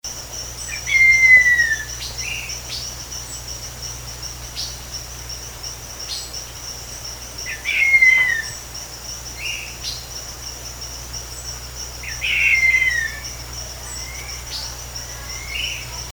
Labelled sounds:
Cinnamon Attila (Attila cinnamomeus)
- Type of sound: call
- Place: Cristalino Jungle Lodge, Alta Floresta, Mato Grosso, Brazil
- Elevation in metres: 260
- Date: 2018-11-04 15:30
- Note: About 30ft away in forest near a clearing. Doing a very strange, hoarse version of call. Possibly a juvenile? Same individual as XC445422